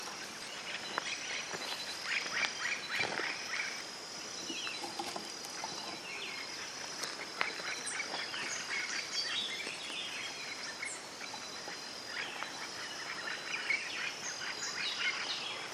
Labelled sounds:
Orange-winged Amazon (Amazona amazonica)
- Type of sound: flight call, song
- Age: adult
- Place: Linha C-30, Canutama, AM, Brazil
- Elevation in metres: 90
- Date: 2023-08-06 6:38
- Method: in the hand